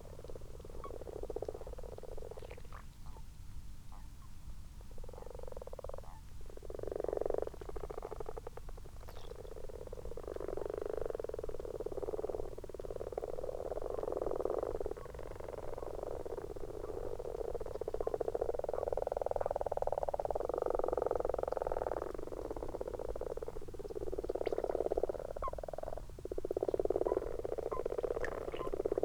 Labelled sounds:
Common Frog (Rana temporaria)
- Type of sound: advertisement call